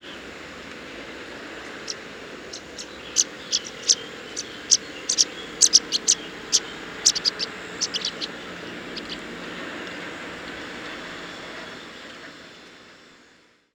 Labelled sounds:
Paddyfield Pipit (Anthus rufulus)
- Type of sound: call
- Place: Da Lat Botanical garden, Lam Dong, Vietnam
- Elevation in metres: 1500
- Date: 2013-01-06 13:16
- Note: Calls from flushed birds